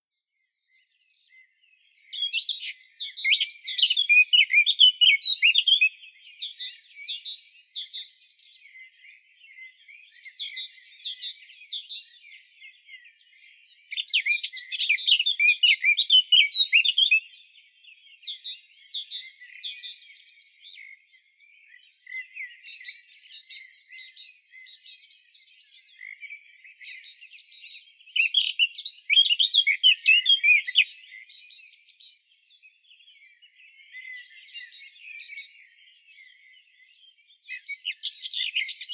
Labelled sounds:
Eurasian Blackcap (Sylvia atricapilla)
- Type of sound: song
- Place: Neuve-Église, Bas-Rhin, Grand Est, France
- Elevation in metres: 300
- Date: 2017-04-18 06:06